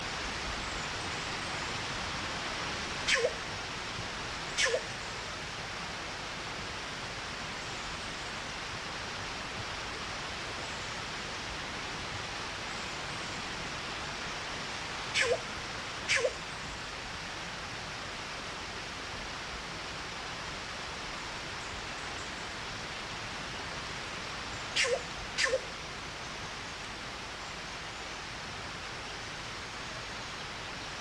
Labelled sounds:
Green-billed Coucal (Centropus chlororhynchos)
- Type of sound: call
- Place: near Hakgala, c. 12 km from Nuwara Eliya, Sri Lanka
- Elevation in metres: 12
- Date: 1997-05-10
- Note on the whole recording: Previously published on AVoCet as AV4934. Certainty: 100%. ID determined by: not specifically indicated; recordist normally sees birds recorded and indicates if any question; matches description in Birds of South Asia. GPS: Google Earth